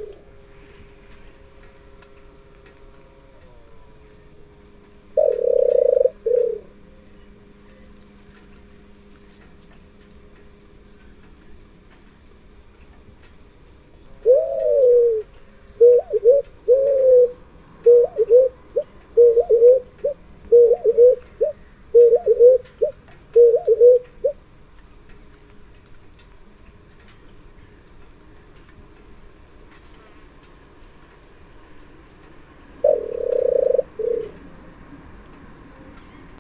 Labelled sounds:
White-crowned Pigeon (Patagioenas leucocephala)